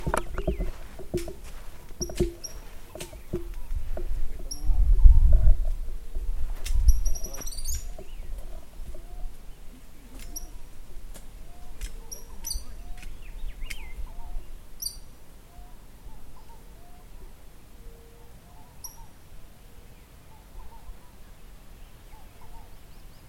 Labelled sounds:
Tropical Kingbird (Tyrannus melancholicus)
- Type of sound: call, song
- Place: Riohacha, La Guajira, Colombia
- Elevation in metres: 180
- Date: 2016-07-03 08:30
- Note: a pair was heard on arid scrub near a creek. Recording distance was prob 10 meters